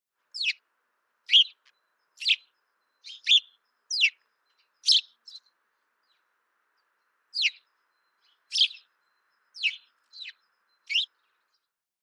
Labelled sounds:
House Sparrow (Passer domesticus)
- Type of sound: begging call, call, song
- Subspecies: domesticus
- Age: adult
- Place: Garmisch-Partenkirchen (near Mittenwald), Oberbayern, Bayern, Germany
- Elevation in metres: 950
- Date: 2020-02-19 10:00